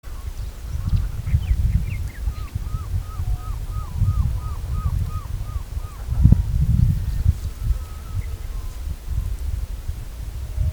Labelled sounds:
Vega Gull (Larus vegae)
- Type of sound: song
- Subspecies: mongolicus
- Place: Khasanskiy rayon, Primorskiy kray, Russian Federation
- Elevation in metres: 0
- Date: 2015-05-07 06:00